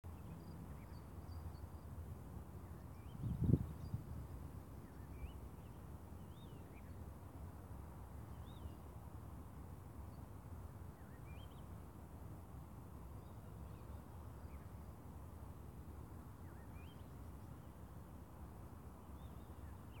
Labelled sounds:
Cape Robin-Chat (Cossypha caffra)
- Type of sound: call, song
- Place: Cavalli Wine and Stud Farm, Western Cape, South Africa
- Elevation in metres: 130
- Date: 2016-01-27 09:00